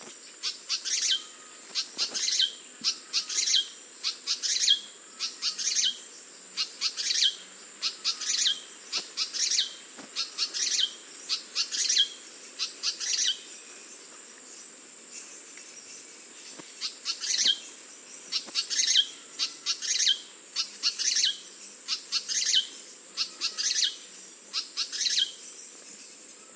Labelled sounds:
White-naped Monarch (Carterornis pileatus)
- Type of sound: call
- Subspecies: pileatus
- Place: Foli, Halmahera, Indonesia
- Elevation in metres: 120
- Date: 2017-07-07 11:30